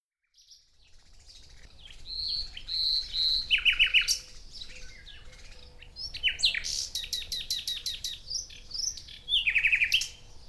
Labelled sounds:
Common Nightingale (Luscinia megarhynchos)
- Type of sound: song
- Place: Orbetello, Provincia di Grosseto, Toscana, Italy
- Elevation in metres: 0
- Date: 2018-04-22 07:00